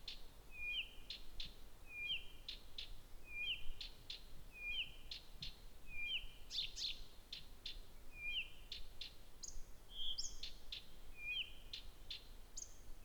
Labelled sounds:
Blyth's Reed Warbler (Acrocephalus dumetorum)
- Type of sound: song